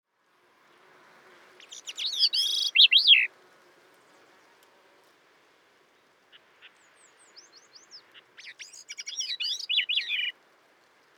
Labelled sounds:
Grey-cheeked Thrush (Catharus minimus)
- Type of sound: song
- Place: Nome, Nome Census Area, Alaska, United States
- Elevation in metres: 0
- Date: 2017-06-05 18:41